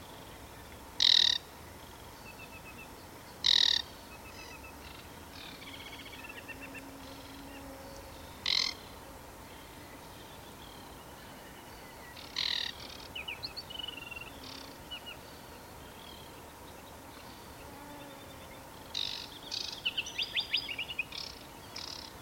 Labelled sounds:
Aquatic Warbler (Acrocephalus paludicola)
- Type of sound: song